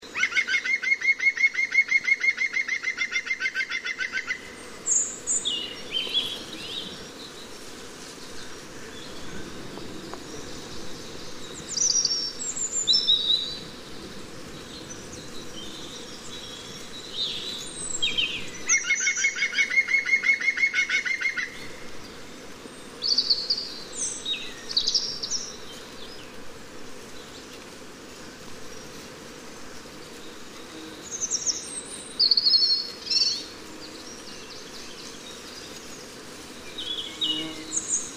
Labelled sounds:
Iberian Green Woodpecker (Picus sharpei)
- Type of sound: song
- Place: Torrent de Masquefa, Spain
- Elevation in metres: 180
- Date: 2015-04-11 11:41